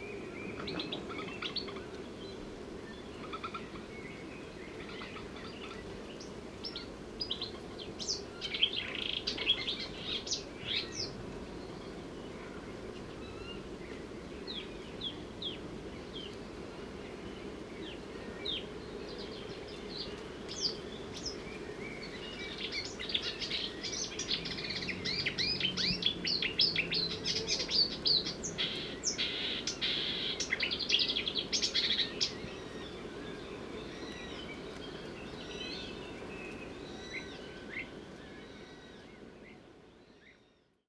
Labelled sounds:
Marsh Warbler (Acrocephalus palustris)
- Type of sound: song